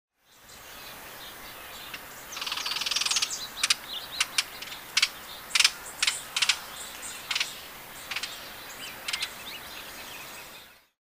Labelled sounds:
Hooded Oriole (Icterus cucullatus)
- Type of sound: flight call
- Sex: female
- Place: Monument Rd and nearby trails, Tijuana River Valley, San Diego, California, United States
- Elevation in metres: 10
- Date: 2019-07-11 07:13